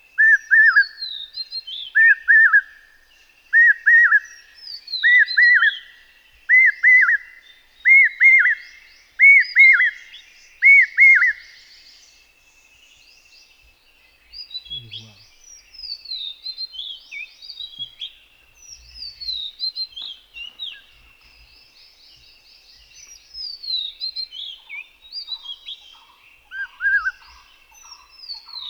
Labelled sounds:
Large Hawk-Cuckoo (Hierococcyx sparverioides)
- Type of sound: song